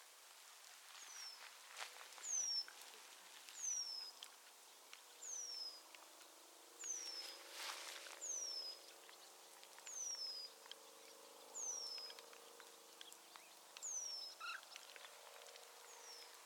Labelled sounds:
Eurasian Penduline Tit (Remiz pendulinus)
- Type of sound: call
- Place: Leucate, Aude, Occitanie, France
- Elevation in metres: 0
- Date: 2021-03-28 11:00